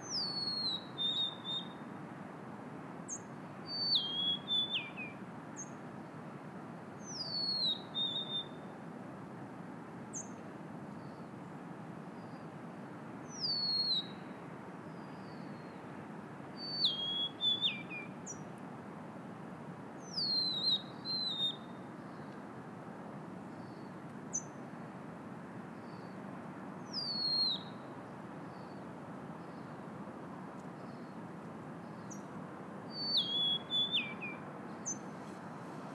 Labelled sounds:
Golden-crowned Sparrow (Zonotrichia atricapilla)
- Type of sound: song